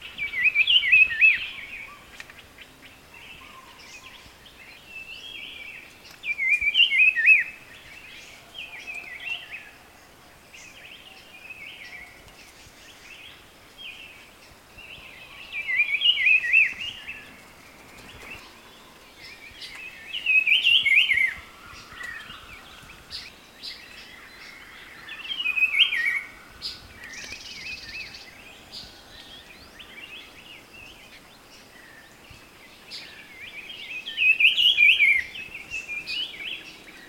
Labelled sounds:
Brown-cheeked Fulvetta (Alcippe poioicephala)
- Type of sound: song